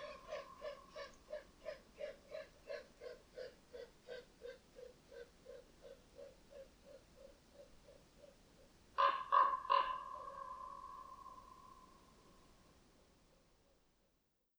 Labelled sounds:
Northern Raven (Corvus corax)
- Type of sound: call